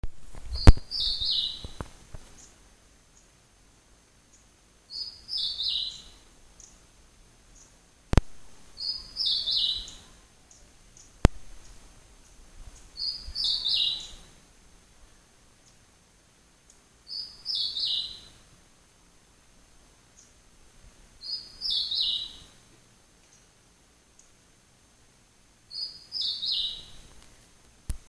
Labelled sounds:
Steere's Liocichla (Liocichla steerii)
- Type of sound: song
- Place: Yushan National Park, Xinyi Township, Nantou County, Taiwan
- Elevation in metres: 2600
- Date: 2013-08-13 14:22
- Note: A Taiwan Wren-babbler (Taiwan Cupwing) was observed along a service road near the Paiyun Visitor Center in Yushan National Park. The bird was very briefly observed flitting about in a thick patch of vegetation and vines along the side of the road. My birding guide pointed it out, getting us a few seconds of viewing before the bird disappeared. Moments later a Steere's Liocichla began singing nearby. At first I mistook the song to be that of the wren-babbler, but later review revealed the correct ID. This recording was made using a LG Smartphone